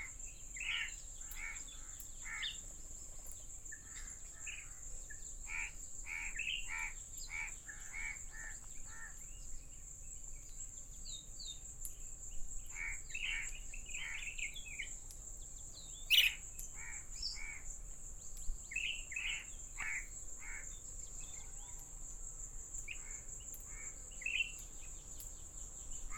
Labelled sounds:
White-throated Bee-eater (Merops albicollis)
- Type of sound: call